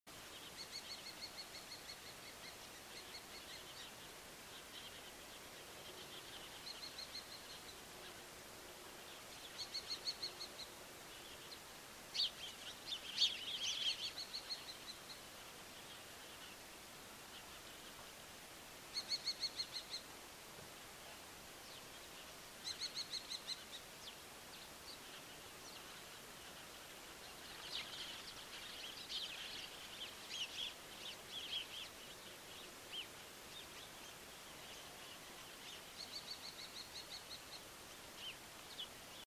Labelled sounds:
Common Kestrel (Falco tinnunculus)
- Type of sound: flight call
- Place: arroyo algarbe, hinojos, huelva, andalucía, Spain
- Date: 2015-12-10